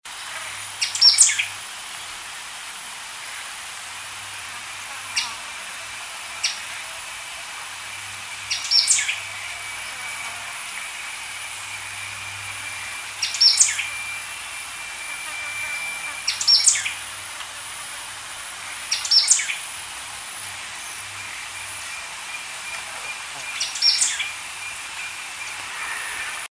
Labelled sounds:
White-lored Euphonia (Euphonia chrysopasta)
- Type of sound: canto
- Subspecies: chrysopasta
- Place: Sítio do Seu Esdras - M. Direita, Porto Velho-RO, Rondônia, Brazil
- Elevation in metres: 90
- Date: 2013-08-04 07:00